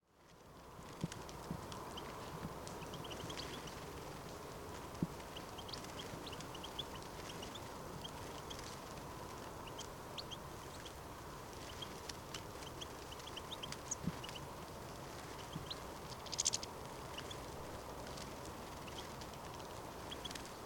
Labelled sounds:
European Goldfinch (Carduelis carduelis)
- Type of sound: call
- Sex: female, male
- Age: adult
- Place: Sandemar, Sweden
- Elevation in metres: 10
- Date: 2023-01-22 11:30
- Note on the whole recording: Quiet calls from feeding flock in Alder canopy as snow falls